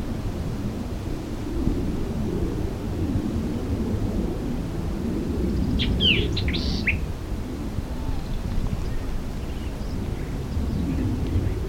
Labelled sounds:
White-eyed Vireo (Vireo griseus)
- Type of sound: song